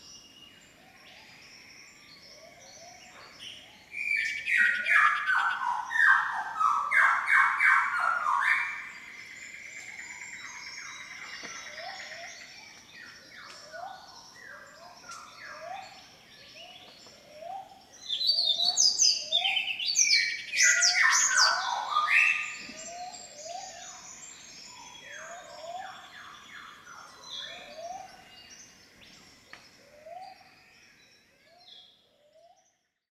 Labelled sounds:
Albert's Lyrebird (Menura alberti)
- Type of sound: song